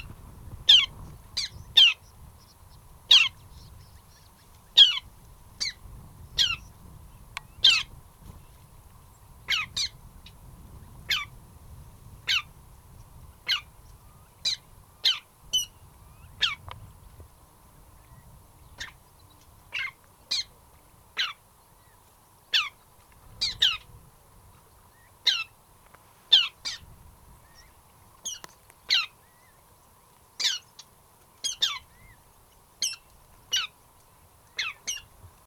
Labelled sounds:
Virginia Rail (Rallus limicola)